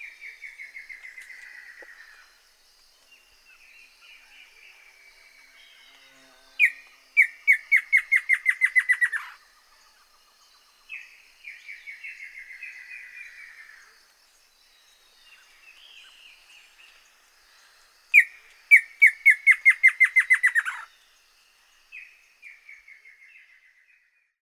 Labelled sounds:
White-lined Antbird (Myrmoborus lophotes)
- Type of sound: canto